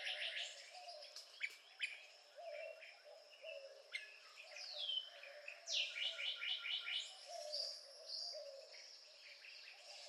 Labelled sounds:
Brown-crested Flycatcher (Myiarchus tyrannulus)